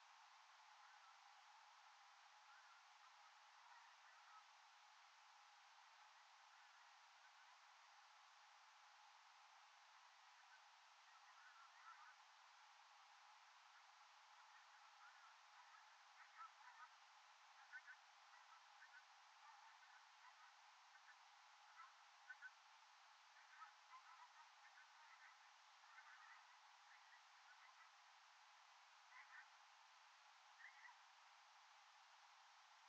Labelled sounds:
Pink-footed Goose (Anser brachyrhynchus)
- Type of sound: nocturnal flight call
- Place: Great Britain (near Nafferton), East Riding of Yorkshire, England, United Kingdom
- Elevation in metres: 10
- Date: 2021-09-23 22:25
- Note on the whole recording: A direct hit from one of the groups of Pink-footed Geese that went over last night